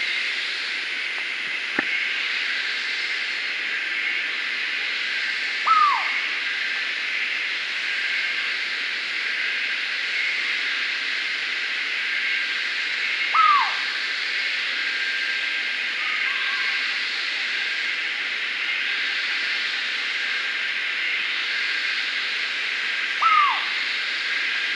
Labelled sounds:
Bornean Banded Pitta (Hydrornis schwaneri)
- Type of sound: song